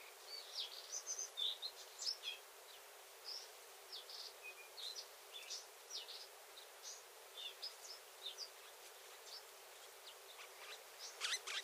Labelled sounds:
Bluethroat (Luscinia svecica)
- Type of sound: subsong